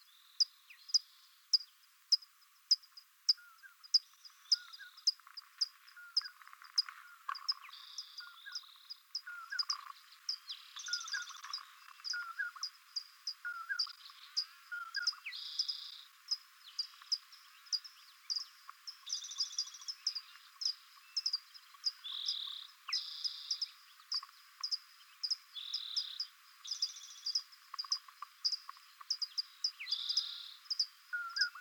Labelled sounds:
California Towhee (Melozone crissalis)
- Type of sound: call